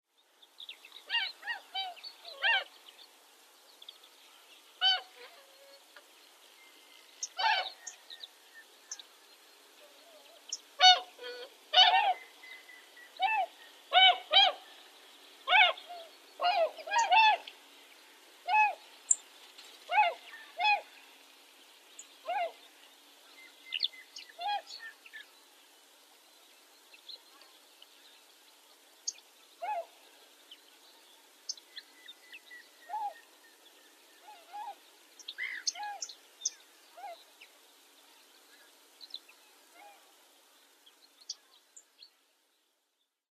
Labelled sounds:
Tundra Swan (Cygnus columbianus)
- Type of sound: flight call
- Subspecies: bewickii
- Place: Metsküla rand, Lääneranna vald, Lääne maakond, Estonia
- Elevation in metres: 0
- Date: 2018-04-05 12:02
- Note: Two flying overhead. Recorded from webcam Metsküla rand, Lihula vald, Laane, Estonia